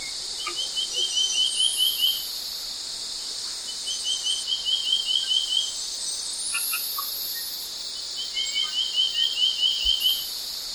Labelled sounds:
Short-crested Monarch (Hypothymis helenae)
- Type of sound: song
- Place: PICOP, Bislig, Mindanao, Philippines
- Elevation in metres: 160
- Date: 2015-01-25 16:00